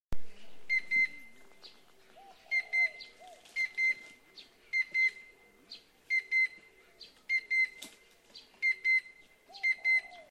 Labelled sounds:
Chestnut-winged Cuckoo (Clamator coromandus)
- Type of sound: song
- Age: adult
- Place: Beijing, Beijing, China
- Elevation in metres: 40
- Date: 2022-06-09 05:00